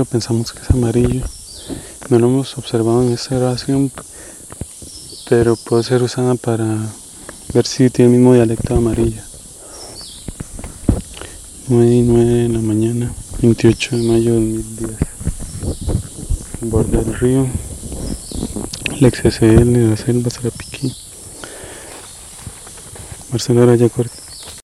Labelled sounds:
Long-billed Hermit (Phaethornis longirostris)
- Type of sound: song